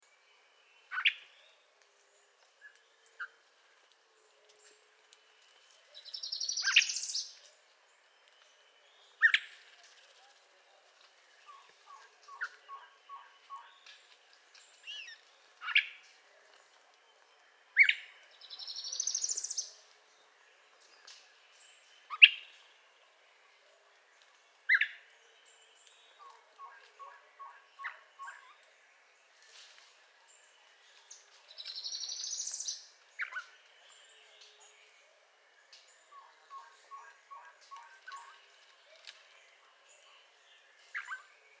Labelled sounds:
Blue Mockingbird (Melanotis caerulescens)
- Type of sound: call
- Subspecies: caerulescens
- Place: Reserva Ecológica Sierra de San Juan--La Noria, Nayarit, Mexico
- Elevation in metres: 1200
- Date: 2019-04-24 10:51